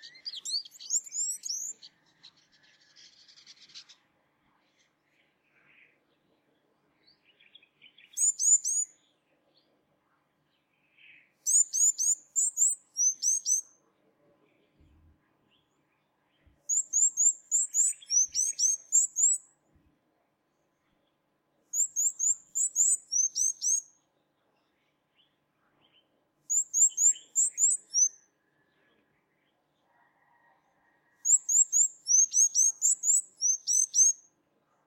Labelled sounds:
Red-cheeked Cordon-bleu (Uraeginthus bengalus)
- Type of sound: song